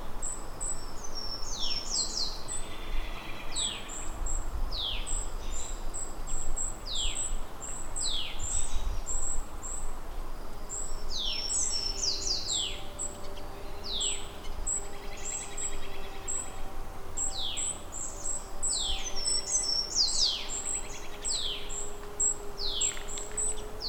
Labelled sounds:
Hutton's Vireo (Vireo huttoni)
- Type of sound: song